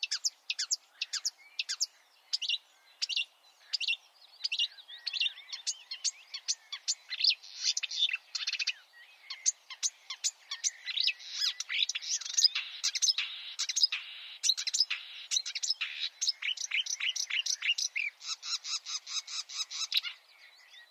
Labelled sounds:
Marsh Warbler (Acrocephalus palustris)
- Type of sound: song